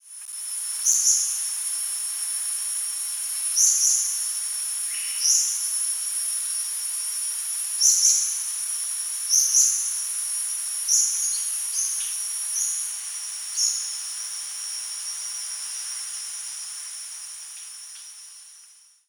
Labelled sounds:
Blue-crowned Hanging Parrot (Loriculus galgulus)
- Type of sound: flight call
- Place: Bukit Timah Nature Reserve, Singapore
- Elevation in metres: 40
- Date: 2021-06-16 09:00